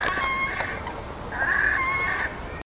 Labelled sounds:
Red-necked Grebe (Podiceps grisegena)
- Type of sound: call
- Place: Hesse (near Echzell), Darmstadt, Hessen, Germany
- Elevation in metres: 130
- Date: 2017-03-26 06:00